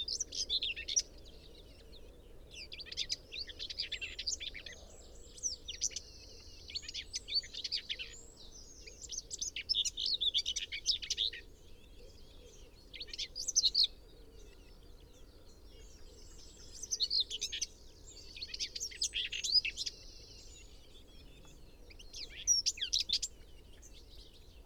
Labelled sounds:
Common Whitethroat (Curruca communis)
- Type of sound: song